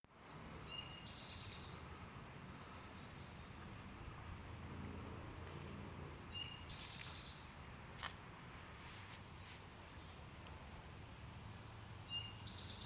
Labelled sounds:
Eastern Towhee (Pipilo erythrophthalmus)
- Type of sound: song
- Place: Tallgrass Prairie Heritage Park - Windsor, Essex County, Ontario, Canada
- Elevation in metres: 180
- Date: 2015-08-04 12:00